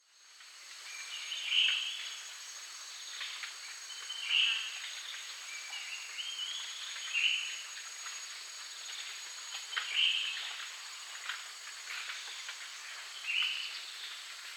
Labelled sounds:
Blue-winged Leafbird (Chloropsis moluccensis)
- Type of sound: call
- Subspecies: moluccensis
- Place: Ulu Muda, Kedah (nr Earth Lodge), Malaysia
- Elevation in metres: 120
- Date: 2018-03-21 08:30